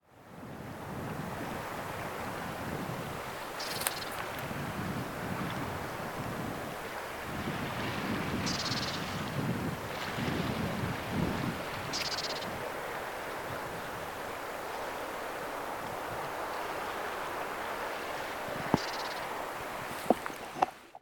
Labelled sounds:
Lesser Whitethroat (Curruca curruca)
- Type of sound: call
- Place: Landsort, Nynäshamn Municipality, Stockholms län, Sweden
- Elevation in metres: 10
- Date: 2020-11-11 14:30